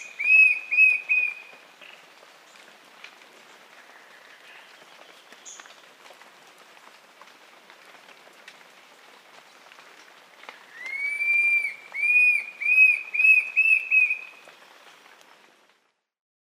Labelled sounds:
Tufted Antshrike (Mackenziaena severa)
- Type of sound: song